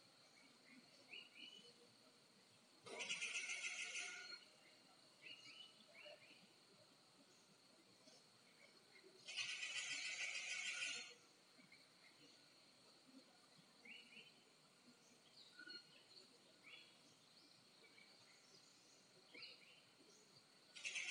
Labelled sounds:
Rufous Treepie (Dendrocitta vagabunda)
- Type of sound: song